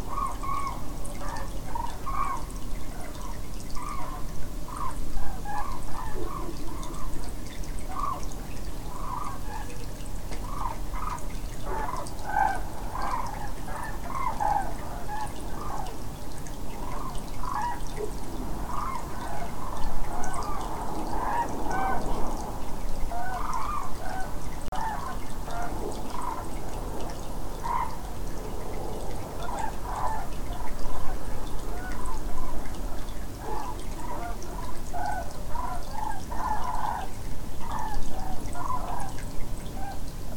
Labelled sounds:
Common Crane (Grus grus)